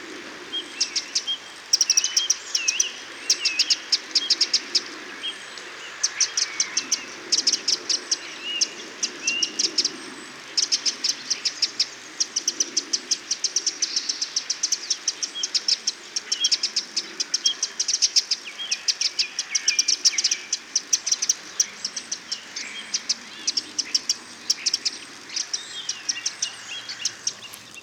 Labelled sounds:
Eurasian Bullfinch (Pyrrhula pyrrhula)
- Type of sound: call